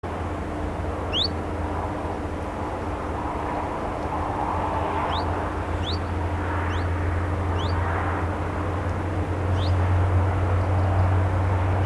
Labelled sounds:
Common Chiffchaff (Phylloscopus collybita)
- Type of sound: call
- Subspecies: caucasicus
- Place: ФГБУ "Национальный парк "Приэльбрусье" (near Verkhniy Baksan), Elbrussky District, Kabardino-Balkarskaya Republits, Russian Federation
- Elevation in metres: 1500
- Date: 2016-10-12 16:00